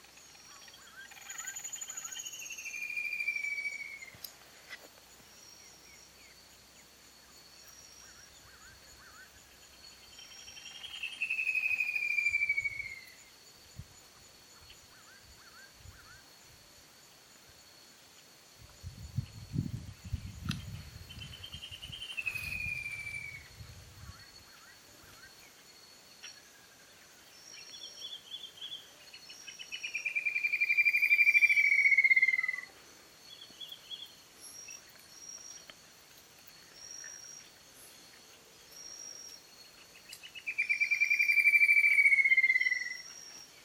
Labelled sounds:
Straight-billed Woodcreeper (Dendroplex picus)
- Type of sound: song